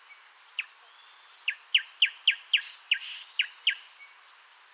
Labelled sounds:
Pin-striped Tit-Babbler (Mixornis gularis)
- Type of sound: song
- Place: Kaeng Krachan National Park, Panoenthung Campsite, Km 30-32, Phetchaburi, Thailand
- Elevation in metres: 950
- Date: 2015-02-02 10:30